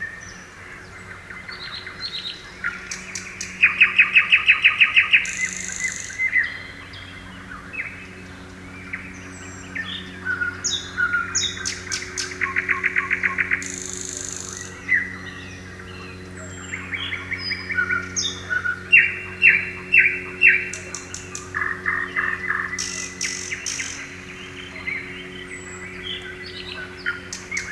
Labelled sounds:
Thrush Nightingale (Luscinia luscinia)
- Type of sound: song